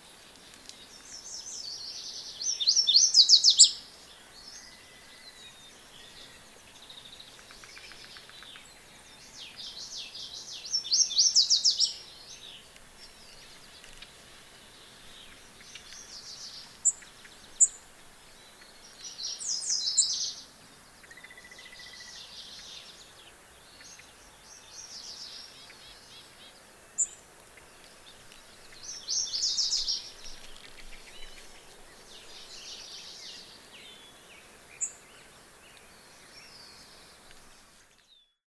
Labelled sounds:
American Yellow Warbler (Setophaga aestiva)